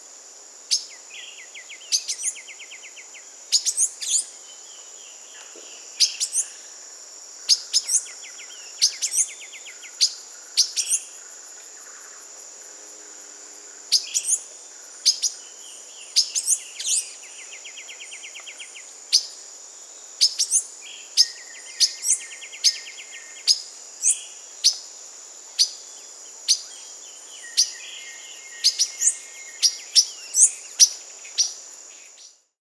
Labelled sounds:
Silver-beaked Tanager (Ramphocelus carbo)
- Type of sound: call
- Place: Pico da Caboclo, Brazil
- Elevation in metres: 80
- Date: 2020-09-24 10:00